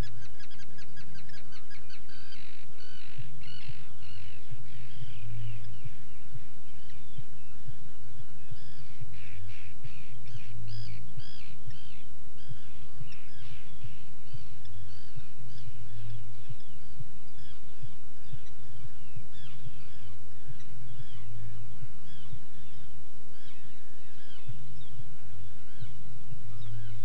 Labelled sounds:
Common Tern (Sterna hirundo)
- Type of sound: flight call